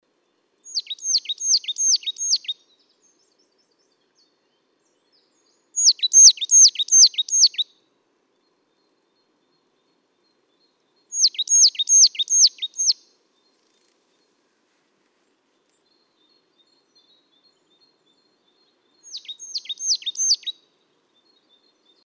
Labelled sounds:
Marsh Tit (Poecile palustris)
- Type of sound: song
- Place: Zoniënwoud, Watermaal-Bosvoorde, Belgium
- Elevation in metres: 110
- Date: 2017-03-05